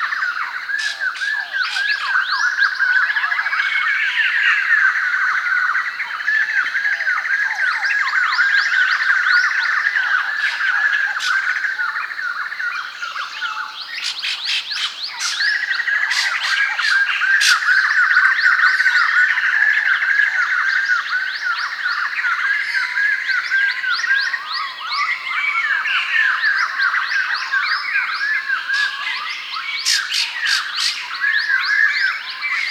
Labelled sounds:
White-crested Laughingthrush (Garrulax leucolophus)
- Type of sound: song